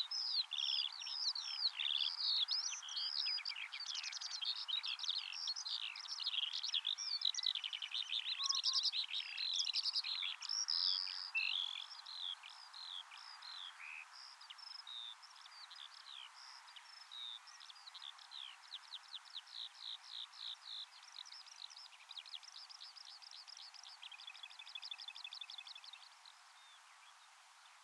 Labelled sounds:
Eurasian Skylark (Alauda arvensis)
- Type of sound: song